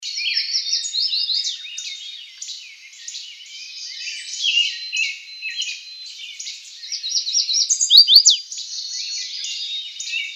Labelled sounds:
American Yellow Warbler (Setophaga aestiva)
- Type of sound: song
- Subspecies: amnicola
- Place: Beatton Provincial Park, British Columbia, Canada
- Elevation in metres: 700
- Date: 2014-06-18 03:29
- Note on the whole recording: Individual No 1 recorded today, counter-singing with several others at first light